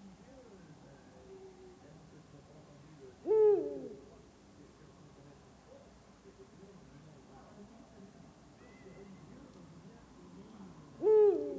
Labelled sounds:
Eurasian Eagle-Owl (Bubo bubo)
- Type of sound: song